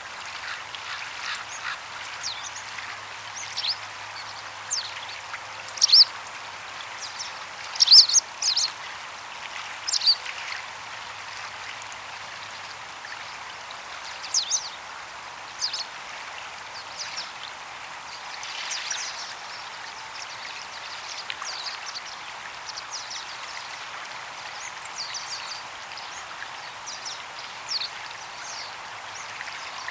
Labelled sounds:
White Wagtail (Motacilla alba)
- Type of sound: call